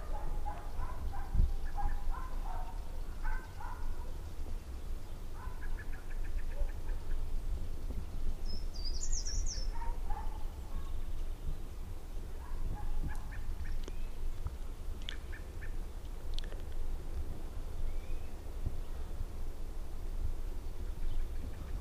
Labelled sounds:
Short-toed Treecreeper (Certhia brachydactyla)
- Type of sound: song